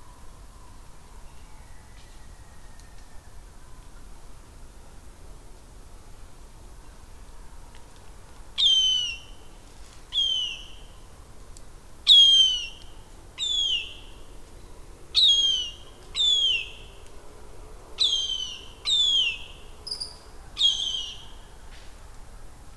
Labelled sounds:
White-browed Hawk (Leucopternis kuhli)
- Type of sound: call